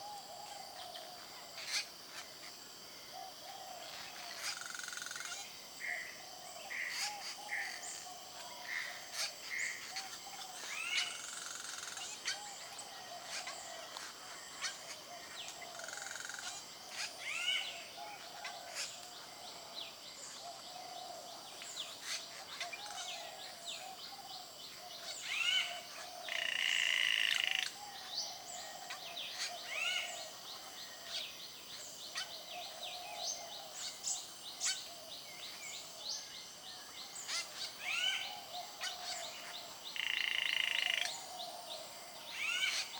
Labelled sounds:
Racket-tailed Treepie (Crypsirina temia)
- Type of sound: call